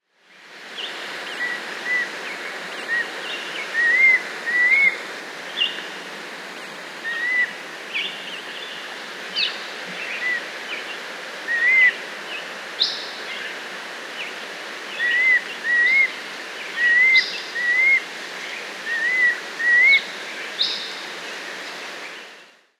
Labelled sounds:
Crested Shriketit (Falcunculus frontatus)
- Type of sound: song
- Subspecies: leucogaster
- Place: Tomingley Rd, Dryandra Woodland, Western Australia, Australia
- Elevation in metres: 340
- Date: 2017-07-25 08:30